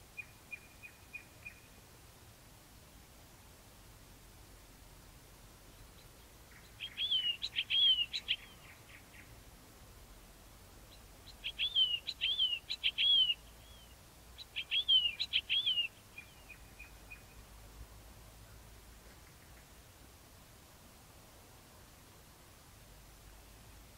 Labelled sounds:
Blyth's Reed Warbler (Acrocephalus dumetorum)